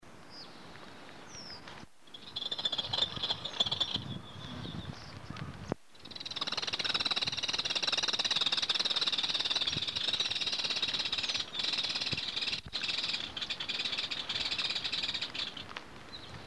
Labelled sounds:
Bogota Rail (Rallus semiplumbeus)
- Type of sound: song
- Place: Tunja, Boyaca, Colombia
- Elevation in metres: 2700
- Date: 2007-04-07 09:00